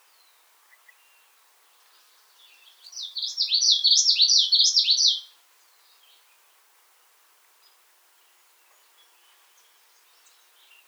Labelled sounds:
Common Yellowthroat (Geothlypis trichas)
- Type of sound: song